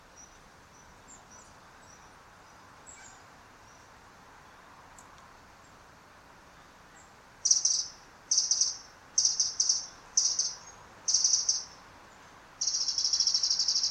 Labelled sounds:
Eurasian Wren (Troglodytes troglodytes)
- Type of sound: call, song
- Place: Langgewann, Heidelberg, Baden-Württemberg, DE, Germany
- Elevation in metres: 110
- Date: 2023-12-01 07:49